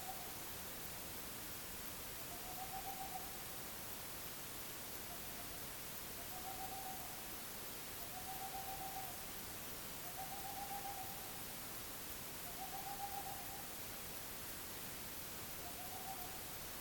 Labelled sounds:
Boreal Owl (Aegolius funereus)